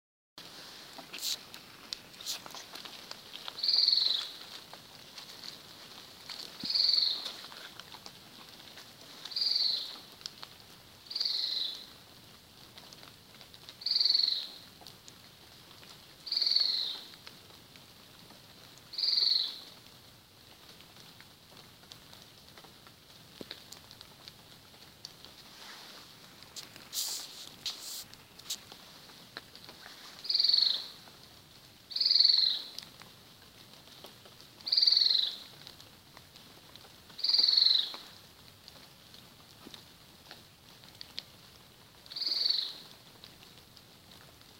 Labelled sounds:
Perija Tapaculo (Scytalopus perijanus)
- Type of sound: call
- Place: Serranía del Perijá. Departamento de Cesar, Municipio de Manaure, Vereda Antonio, El Cinco, Colombia
- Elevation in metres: 2300
- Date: 2014-09-06 16:00
- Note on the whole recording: Have included this population within meridanus, for now, given postulated relationship in Hilty (2003) and Salaman et al. (2007), and bearing in mind the discussion in Donegan & Avendaño-C. (2008), but it is to be described as a new taxon, presumably at species level, shortly